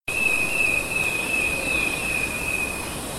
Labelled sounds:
Grey-capped Cicadabird (Edolisoma remotum)
- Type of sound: song
- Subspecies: saturatius
- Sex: male
- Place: Isaisao Resort near Suavanao, Isabel Province, Solomon Islands
- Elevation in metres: 40
- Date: 2014-09-17 09:00
- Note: Male in song